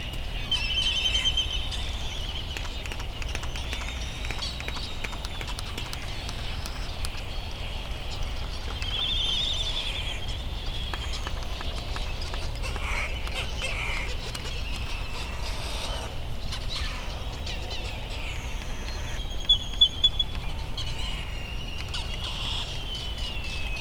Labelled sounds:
Laysan Albatross (Phoebastria immutabilis)